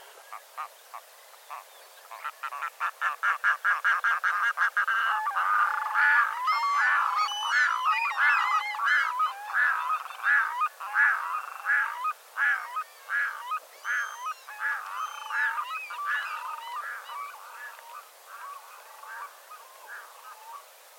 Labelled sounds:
Red-throated Loon (Gavia stellata)
- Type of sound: flight call
- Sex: female, male
- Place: Brough, Highland, Scotland, United Kingdom
- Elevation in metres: 50
- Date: 2016-05-10 06:00